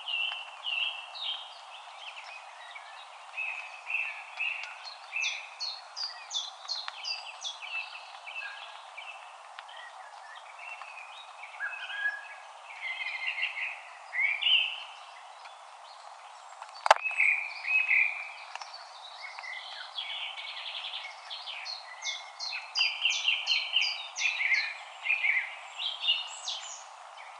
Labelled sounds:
Song Thrush (Turdus philomelos)
- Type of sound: song